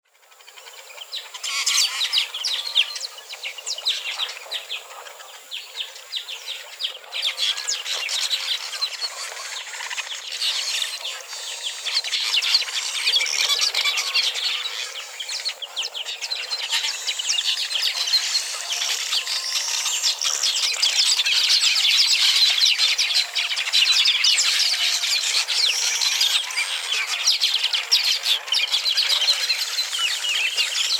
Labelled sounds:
Village Weaver (Ploceus cucullatus)
- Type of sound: call, song
- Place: Lake Mburo National Park, Kiruhura, Western Region, Uganda
- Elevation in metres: 1300
- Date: 2015-02-23 07:18